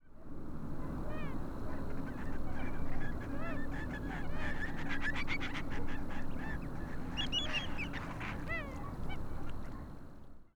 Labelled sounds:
Hudsonian Whimbrel (Numenius hudsonicus)
- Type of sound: call
- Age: adult
- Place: Humedal de Mantagua, Valparaiso, Región de Valparaíso, Chile
- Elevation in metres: 10
- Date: 2022-04-09 17:30
- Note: 220409_014 - Zarapito (Whispers calls) 2.wav